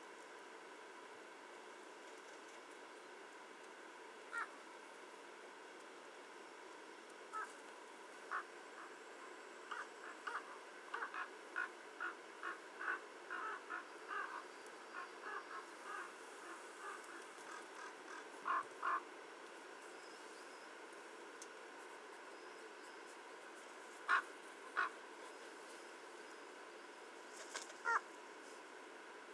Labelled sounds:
Northern Raven (Corvus corax)